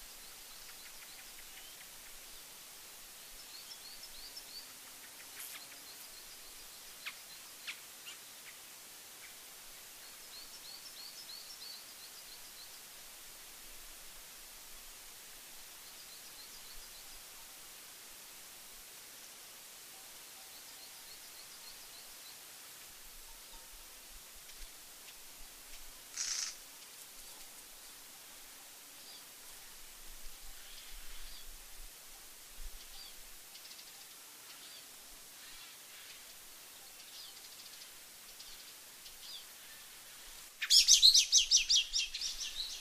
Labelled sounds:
Mistle Thrush (Turdus viscivorus)